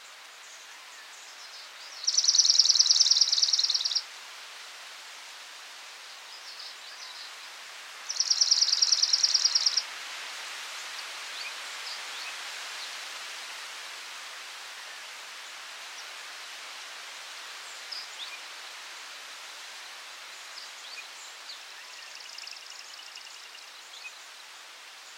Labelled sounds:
Swamp Sparrow (Melospiza georgiana)
- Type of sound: song